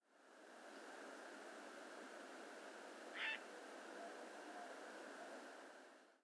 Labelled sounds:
Grey Heron (Ardea cinerea)
- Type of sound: flight call, nocturnal flight call
- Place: Tychy Hetmańska (near Tychy), Tychy, śląskie, Poland
- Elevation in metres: 260
- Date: 2020-10-02 23:24